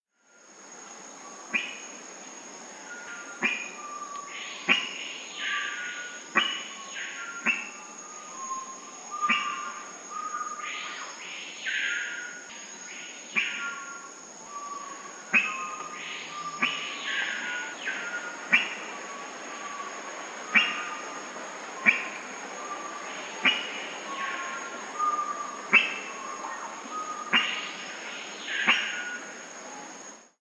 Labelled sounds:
Razor-billed Curassow (Mitu tuberosum)
- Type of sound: call
- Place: Pantiacolla Lodge, Madre de Dios, Peru
- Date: 2009-07-29 08:00
- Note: ID certainty 100%. (Archiv. tape 546 side A track 80 seq. A)